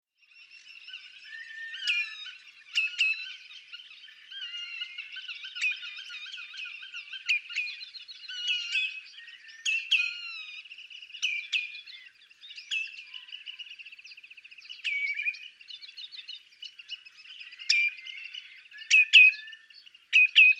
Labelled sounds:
Common Redshank (Tringa totanus)
- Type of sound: call
- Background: Rietgors)
- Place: Uitkerkse polders, West-Vlaanderen, Belgium
- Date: 2007-05-06 06:30